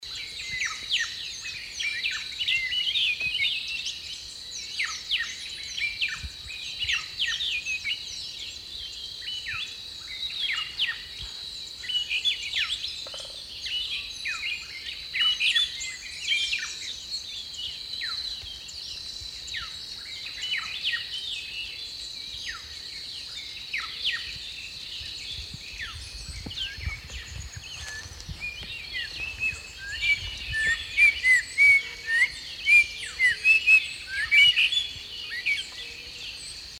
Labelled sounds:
Yellow-backed Oriole (Icterus chrysater)
- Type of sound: song
- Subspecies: giraudii
- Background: Turdus flavipes (song), (song), various unidentified (songs and calls)
- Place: Magdalena: San Lorenzo ridge, Sierra Nevada de Santa Marta, Colombia
- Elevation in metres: 1450
- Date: 2007-02-24 06:14
- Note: Clearing in humid forest with coffee. Krabbe (2008) cut 4. Tape reference: A 323-326, -328